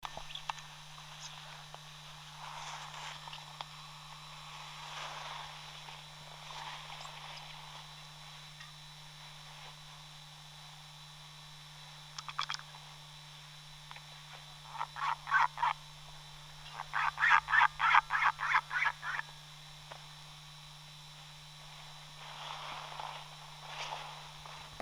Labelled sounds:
Southern Royal Albatross (Diomedea epomophora)
- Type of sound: call, calls by pair at nest
- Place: Campbell Island, New Zealand
- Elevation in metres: 250
- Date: 2000-12-02 09:00